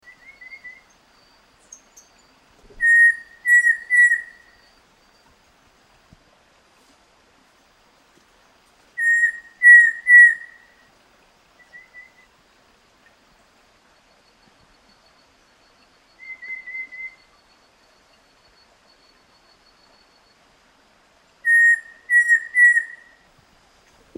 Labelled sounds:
White-bellied Antpitta (Grallaria hypoleuca)
- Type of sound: song
- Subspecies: hypoleuca
- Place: Serrania de las Yariguies, Dept of Santander, Colombia
- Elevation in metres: 1500
- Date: 2010-11-03